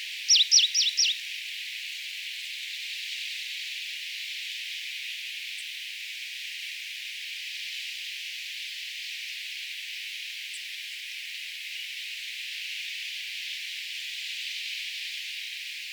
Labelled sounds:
Dusky Warbler (Phylloscopus fuscatus)
- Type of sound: song